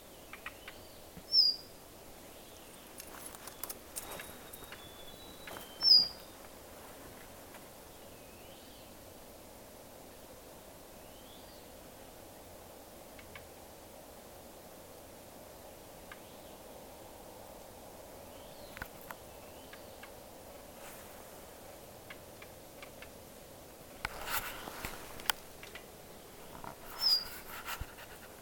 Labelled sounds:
Island Thrush (Turdus poliocephalus)
- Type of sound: call